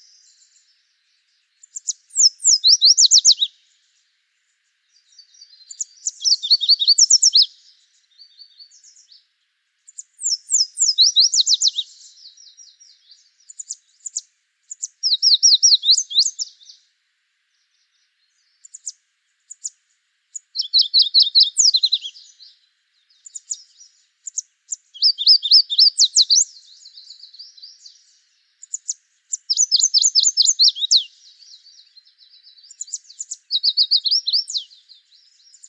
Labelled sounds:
American Yellow Warbler (Setophaga aestiva)